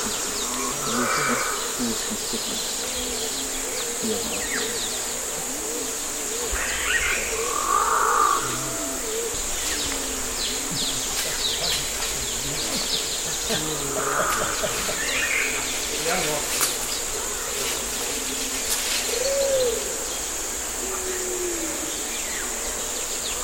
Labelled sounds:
Elegant Imperial Pigeon (Ducula concinna)
- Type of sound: call